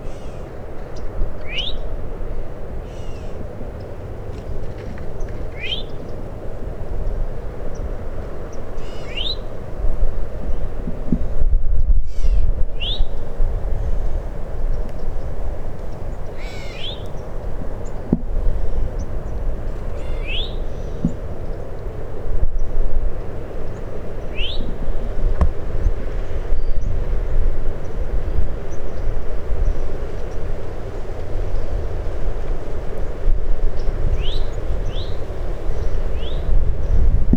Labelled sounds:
Eastern Towhee (Pipilo erythrophthalmus)
- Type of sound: call